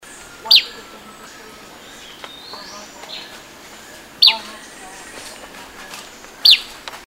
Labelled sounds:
Tawny-chested Flycatcher (Aphanotriccus capitalis)
- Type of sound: call
- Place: Rancho Naturalista, Costa Rica
- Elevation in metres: 950
- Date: 2014-01-10 07:00